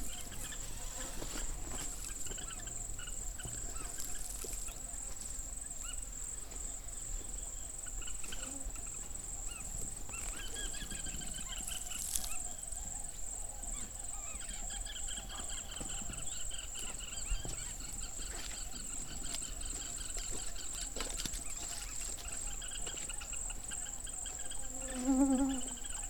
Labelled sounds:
Red-throated Bee-eater (Merops bulocki)
- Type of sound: call
- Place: Larabanga, West Gonja, Northern Region, Ghana
- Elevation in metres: 170
- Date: 2001-01-26 17:00